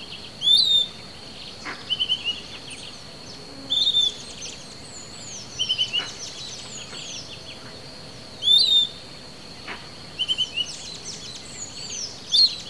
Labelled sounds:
Piratic Flycatcher (Legatus leucophaius)
- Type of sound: song